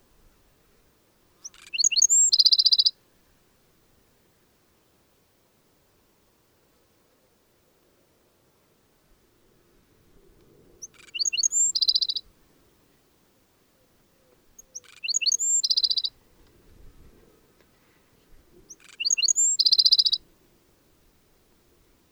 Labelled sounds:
Black-throated Sparrow (Amphispiza bilineata)